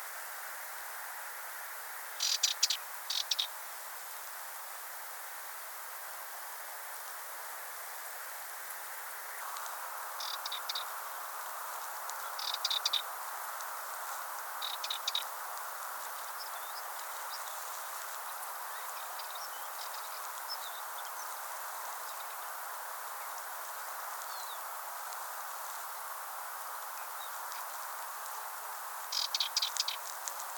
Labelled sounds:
Sardinian Warbler (Curruca melanocephala)
- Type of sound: call
- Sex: male
- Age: adult
- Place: Rua do Castro Máximo, São Vicente, Braga, Portugal
- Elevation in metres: 180
- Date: 2022-01-26 11:52